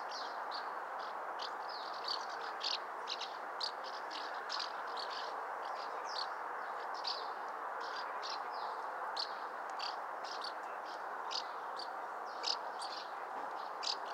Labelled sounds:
Common House Martin (Delichon urbicum)
- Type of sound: flight call